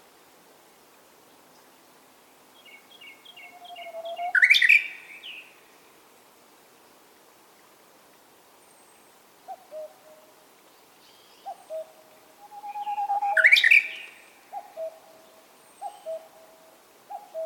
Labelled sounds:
Manchurian Bush Warbler (Horornis canturians)
- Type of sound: song